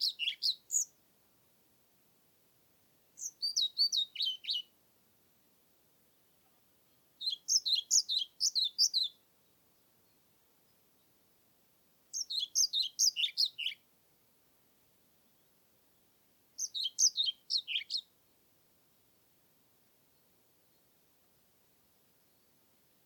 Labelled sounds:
European Pied Flycatcher (Ficedula hypoleuca)
- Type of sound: song